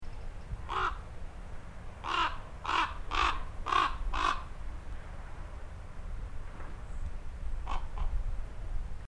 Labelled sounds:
Northern Raven (Corvus corax)
- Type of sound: call, flight call
- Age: adult
- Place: Shetland Islands, Scotland, United Kingdom
- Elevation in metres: 70
- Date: 2021-04-14 03:00
- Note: Flight calls from bird flying into plantation, then two quieter calls once it landed